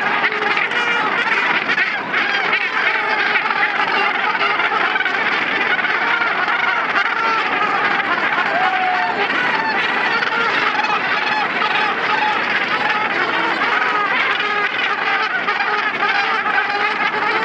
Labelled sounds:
Cape Gannet (Morus capensis)
- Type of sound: colony with thousands calling